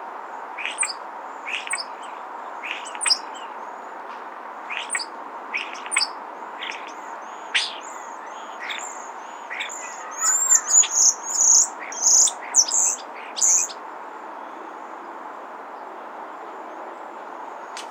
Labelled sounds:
Common Starling (Sturnus vulgaris)